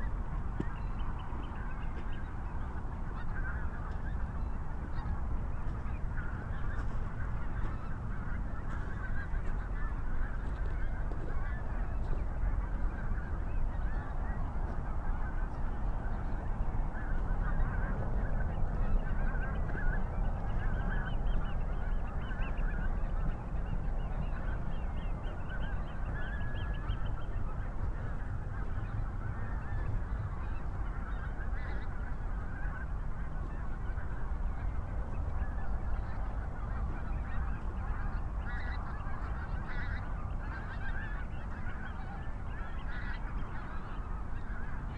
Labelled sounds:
Pink-footed Goose (Anser brachyrhynchus)